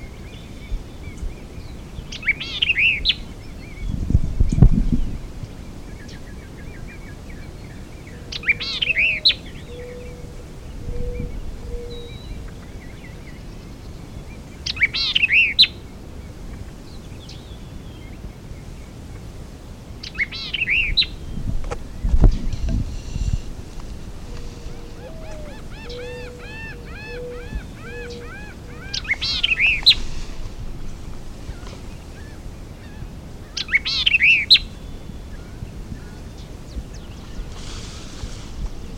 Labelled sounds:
White-eyed Vireo (Vireo griseus)
- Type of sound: song